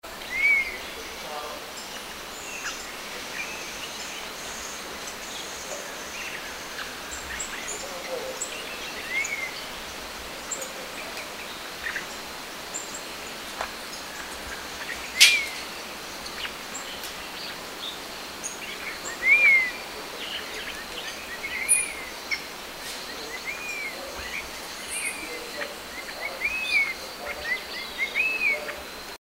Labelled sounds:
Black Hawk-Eagle (Spizaetus tyrannus)
- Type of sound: call
- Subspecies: serus
- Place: Los Tarrales, Guatemala
- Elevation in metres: 1200
- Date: 2013-03-08 12:00